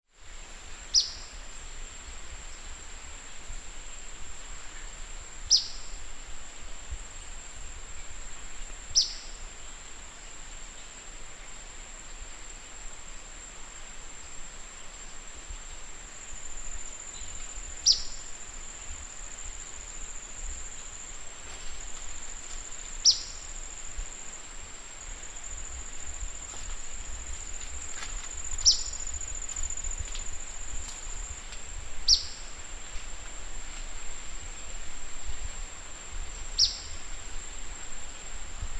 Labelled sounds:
Ornate Flycatcher (Myiotriccus ornatus)
- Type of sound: call
- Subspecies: stellatus
- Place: Reserva Mangaloma, Pichincha, Ecuador
- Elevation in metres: 755
- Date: 2012-07-09 15:01
- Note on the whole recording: Bird not seen; vocalizing near a light gap in the forest